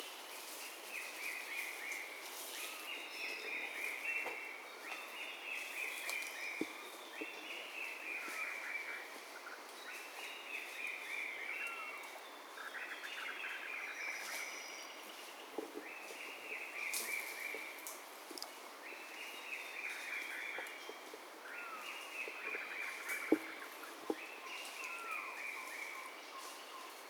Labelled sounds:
Barred Long-tailed Cuckoo (Cercococcyx montanus)
- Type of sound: song
- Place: Vikongwa camp and general area, Ndundulu, Udzungwa Mts, Tanzania
- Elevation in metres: 1375
- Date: 2018-11-01 08:01
- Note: Volume increase and high pass filter applied using Audacity